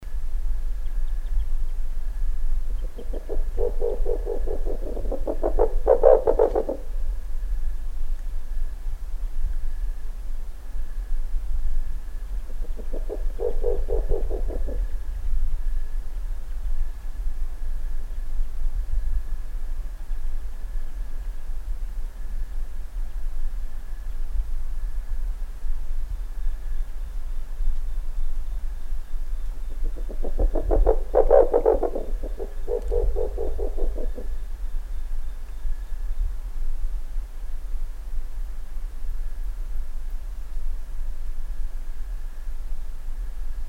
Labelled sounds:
Rusty-barred Owl (Strix hylophila)
- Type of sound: duet, song
- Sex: female, male
- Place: Agulhas Negras (Puesto de Avanzada), Planalto, PN Itatiaia, Rio de Janeiro, Brazil
- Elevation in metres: 2000
- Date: 2019-06-14 19:00
- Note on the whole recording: Vocal interaction between a probable couple. Agulhas Negras Road next to Casa de Pedra